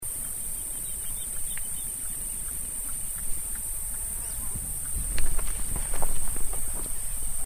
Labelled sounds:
Azure Gallinule (Porphyrio flavirostris)
- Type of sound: call
- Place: Estancia La Clarita, Ruta 40 entre 41 y 42, Galarza, Corrientes, Argentina
- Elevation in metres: 50
- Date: 2011-11-29